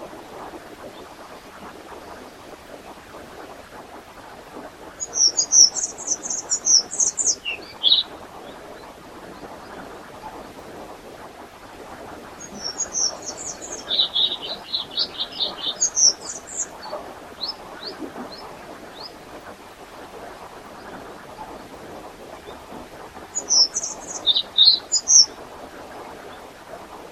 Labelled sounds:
Semicollared Flycatcher (Ficedula semitorquata)